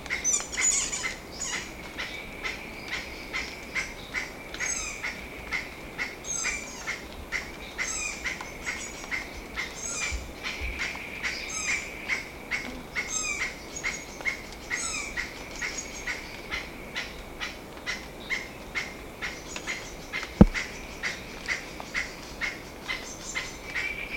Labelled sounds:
White-throated Toucanet (Aulacorhynchus albivitta)
- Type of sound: song